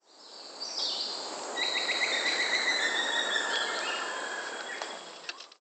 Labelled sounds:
Ivory-billed Woodcreeper (Xiphorhynchus flavigaster)
- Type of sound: song
- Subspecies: ultimus
- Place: Reserva Cabo Blanco, Costa Rica
- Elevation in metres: 20
- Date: 2016-06-26 10:50
- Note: 1 individual calling naturally, after some play back 2 individuals were calling back. Cabo Blanco, CR. Johan Chaves